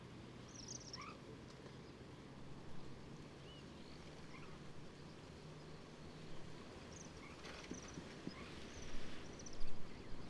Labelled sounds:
African Palm Swift (Cypsiurus parvus)
- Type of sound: song
- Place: Al Aridhah, Al Aridah, Jazan Province, Saudi Arabia
- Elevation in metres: 160
- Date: 2024-03-01 17:00